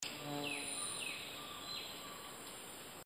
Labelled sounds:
Black-throated Trogon (Trogon rufus)
- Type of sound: song
- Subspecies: rufus
- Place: Almeirim/Pará, Brazil
- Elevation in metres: 80
- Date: 2011-07-21 18:30